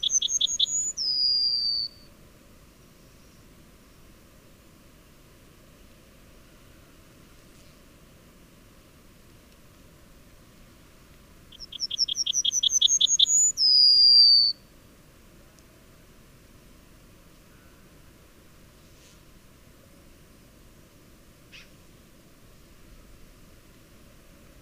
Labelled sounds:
Pine Bunting (Emberiza leucocephalos)
- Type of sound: song